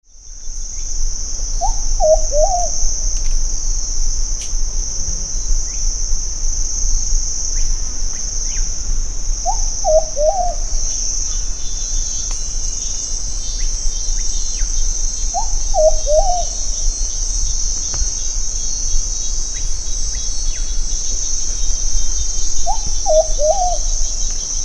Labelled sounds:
Plumbeous Pigeon (Patagioenas plumbea)
- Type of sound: song
- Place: Afuasi, San Martin, Peru
- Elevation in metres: 450
- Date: 2008-12-08 11:15